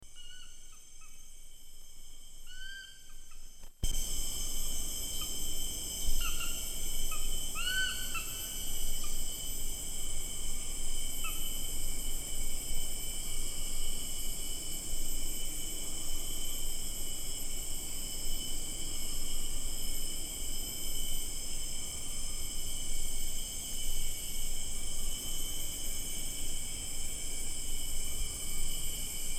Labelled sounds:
Changeable Hawk-Eagle (Nisaetus cirrhatus)
- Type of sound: call
- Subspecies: limnaeetus
- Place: Sungai Menyala Forest Reserve, Negri Sembilan, Malaysia
- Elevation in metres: 30
- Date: 2011-10-24 08:30
- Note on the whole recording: Sometimes treated as a distinct species N. limnaeetus. This bird first flew overhead calling and returned after playback of vocalisations from Pasoh upon which it gave these calls, perched high in the canopy. Not seen